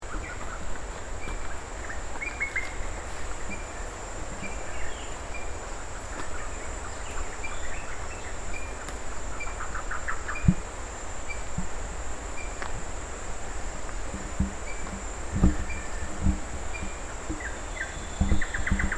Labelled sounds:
Western Nicator (Nicator chloris)
- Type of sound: song
- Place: Lobeke National Park, Headquarters, Mambele, Cameroon
- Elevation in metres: 550
- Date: 2019-03-15 10:30
- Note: Same male as XC492879, but one minute later